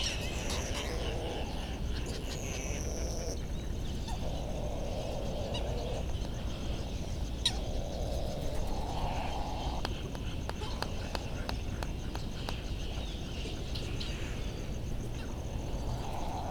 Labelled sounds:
Bonin Petrel (Pterodroma hypoleuca)